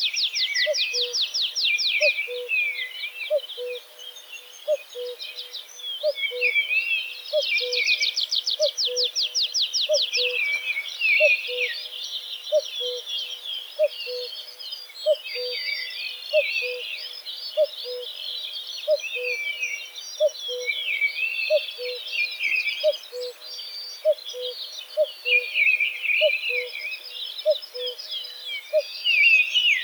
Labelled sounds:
Common Cuckoo (Cuculus canorus)